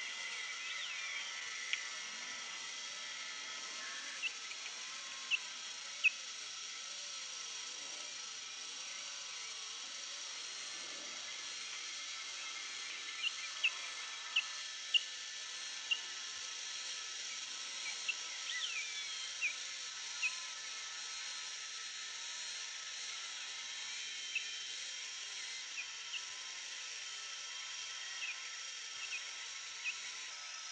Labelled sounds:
White-tailed Kite (Elanus leucurus)
- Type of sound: call